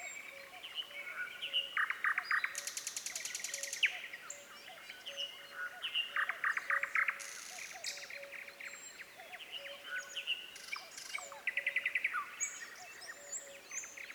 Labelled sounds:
Thrush Nightingale (Luscinia luscinia)
- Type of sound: song